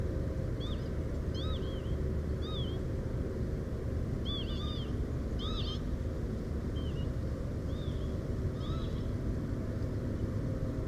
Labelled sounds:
Northern Lapwing (Vanellus vanellus)
- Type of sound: nocturnal flight call
- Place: Saint-Junien, Haute-Vienne, Nouvelle-Aquitaine, France
- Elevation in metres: 220
- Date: 2022-10-19 06:14